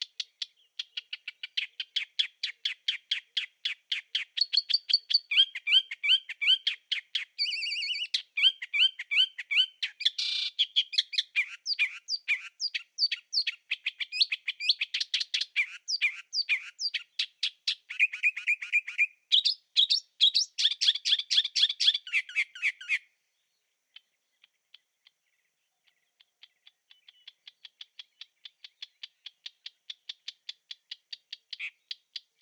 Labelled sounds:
Thick-billed Warbler (Arundinax aedon)
- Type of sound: song